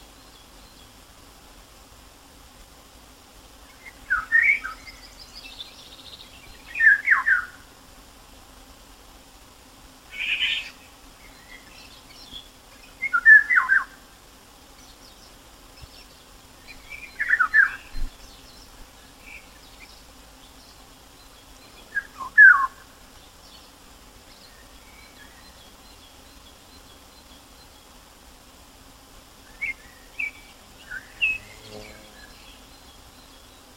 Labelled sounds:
Eurasian Golden Oriole (Oriolus oriolus)
- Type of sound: song